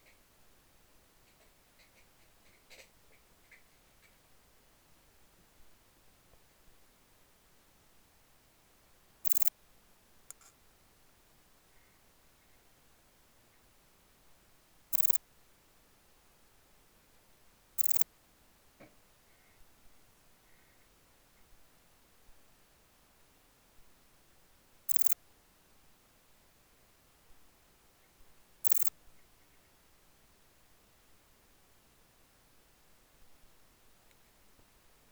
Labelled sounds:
Graceful Bush-cricket (Pachytrachis gracilis)
- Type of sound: ? calling song
- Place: Banat, north of Dubova: 18 km road north of Dacia Romana monument (22° 11' E, 44° 43' N), coll. K.-G. Heller, M. Heller, location:, Romania
- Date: 2008-08-25 22:00